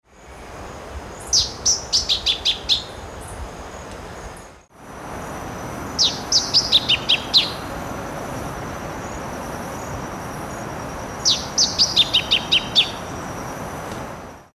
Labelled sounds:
Southern Yellowthroat (Geothlypis velata)
- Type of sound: call, subsong
- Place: Jujuy: PN Calilegua: Arroyo del Medio, Argentina
- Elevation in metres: 600
- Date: 2000-02-16 19:40
- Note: Tape ref. A 532-554